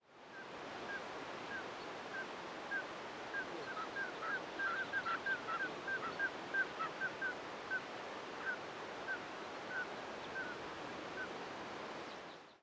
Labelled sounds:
Common Scoter (Melanitta nigra)
- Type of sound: flight call
- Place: Kalana, Hiiumaa vald, Hiiu maakond, Estonia
- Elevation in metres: 0
- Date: 2022-05-06 07:00
- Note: HPF LPF